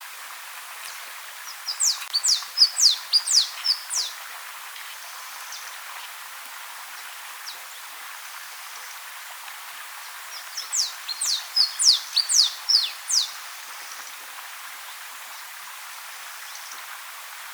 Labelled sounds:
Blue-and-yellow Tanager (Rauenia bonariensis)
- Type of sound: song
- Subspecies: darwinii
- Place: Guayllabamba, Pichincha, Ecuador
- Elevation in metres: 2300
- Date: 2012-03-28 9:20
- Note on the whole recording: song, recorded at Jerusalem Bosque Protector (dry forest), about 2300 m asl